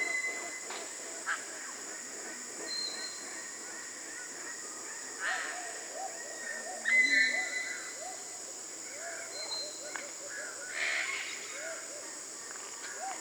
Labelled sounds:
Eclectus Parrot (Eclectus roratus)
- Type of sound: call